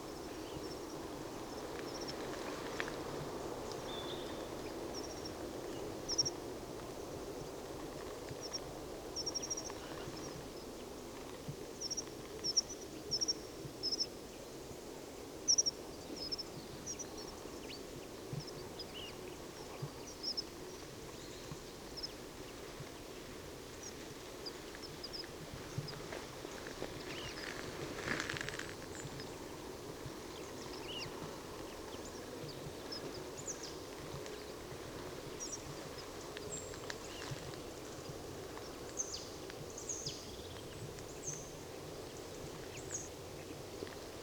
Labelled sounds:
Dunnock (Prunella modularis)
- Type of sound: flight call
- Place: Poigny-la-Forêt, Yvelines, Île-de-France, France
- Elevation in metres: 170
- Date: 2022-11-05 09:00